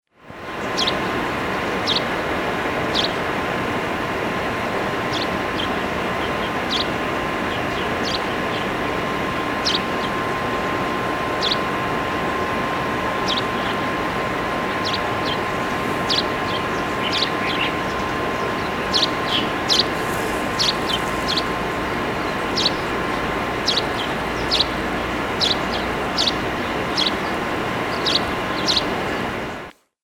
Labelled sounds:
Eurasian Tree Sparrow (Passer montanus)
- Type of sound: call
- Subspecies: saturatus
- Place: Fongde Village, Shanshang Township, Tainan County, Taiwan
- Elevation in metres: 50
- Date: 2009-12-20 06:00